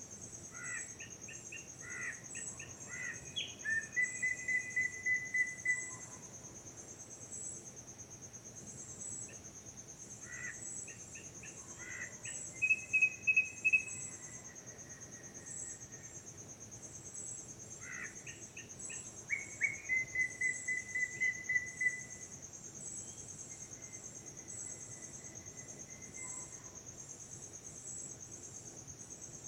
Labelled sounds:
White-bellied Drongo (Dicrurus caerulescens)